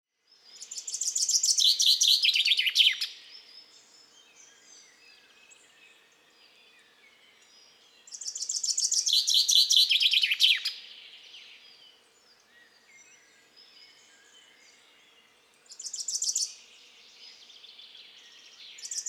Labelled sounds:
Common Chaffinch (Fringilla coelebs)
- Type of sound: song
- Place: Velyki Berehy, Berehivs'kyi district, Zakarpattia Oblast, Ukraine
- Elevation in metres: 130
- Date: 2023-04-29 11:55